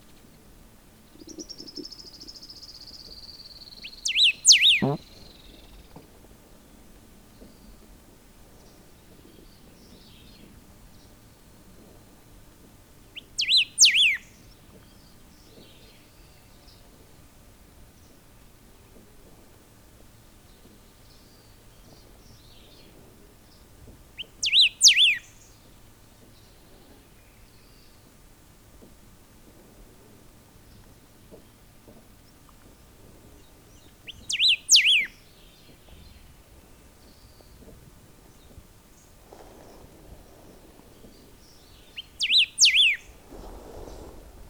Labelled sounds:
Golden-billed Saltator (Saltator aurantiirostris)
- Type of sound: song